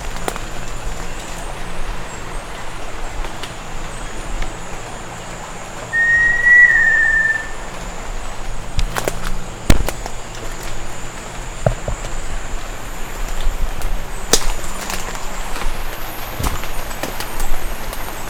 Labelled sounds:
Little Tinamou (Crypturellus soui)
- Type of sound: song